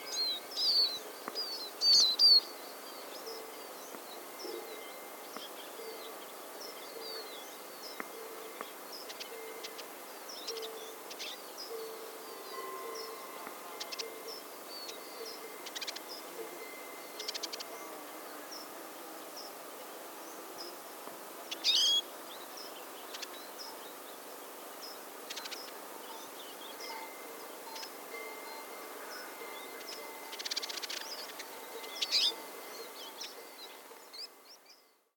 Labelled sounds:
Eurasian Siskin (Spinus spinus)
- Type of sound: call
- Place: Habkern BE, Switzerland
- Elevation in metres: 1500
- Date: 2021-07-21 07:00